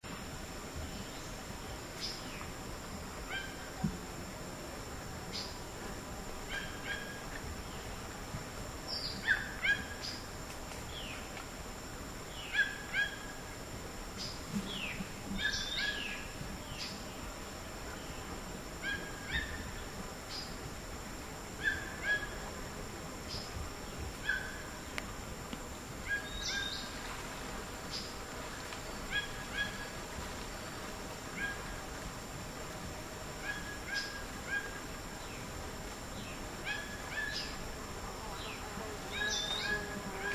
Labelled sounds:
White-throated Toucan (Ramphastos tucanus)
- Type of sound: song
- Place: Puerto Lopez, Rio Humea (meta), Colombia
- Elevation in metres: 100
- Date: 2010-10-12 06:19